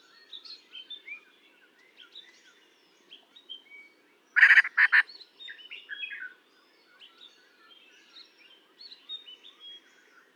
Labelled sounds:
Grey Treepie (Dendrocitta formosae)
- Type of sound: call